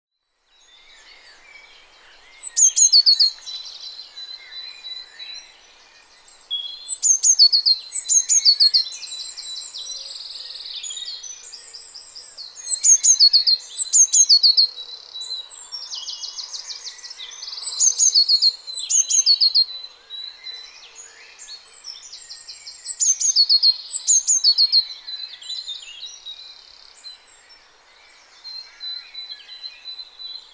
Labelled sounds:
Eurasian Blue Tit (Cyanistes caeruleus)
- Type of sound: song
- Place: Northaw, Herts, United Kingdom
- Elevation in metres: 120
- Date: 2017-04-21 05:53